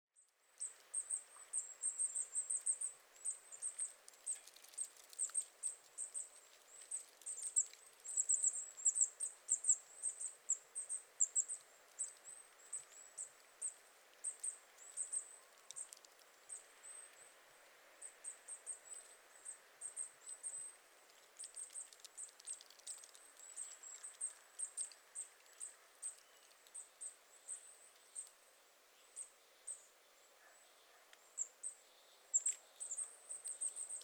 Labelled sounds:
Goldcrest (Regulus regulus)
- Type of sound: call
- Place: Akureyri, Northeastern Region, Iceland
- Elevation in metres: 140
- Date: 2017-08-07 20:30